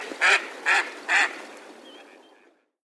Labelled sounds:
Gadwall (Mareca strepera)
- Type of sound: flight call
- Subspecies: strepera
- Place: Chevroux, Broye-Vully, Vaud, Switzerland
- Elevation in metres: 420
- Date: 2017-02-26 13:30
- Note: take-off